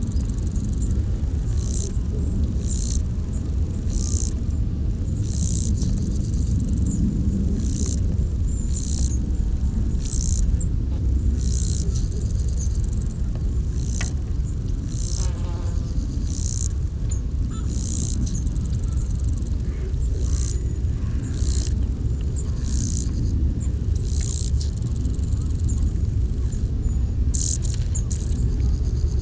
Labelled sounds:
Lesser Marsh Grasshopper (Chorthippus albomarginatus)
- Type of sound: courtship song